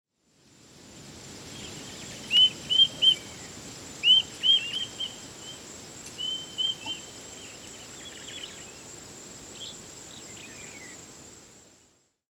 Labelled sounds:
Gabar Goshawk (Micronisus gabar)
- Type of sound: call
- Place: Manyeleti Game Reserve, South Africa
- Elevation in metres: 360
- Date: 2023-08-31 16:30